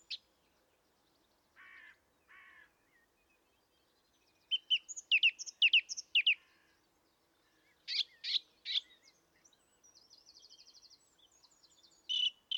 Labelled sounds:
Song Thrush (Turdus philomelos)
- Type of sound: song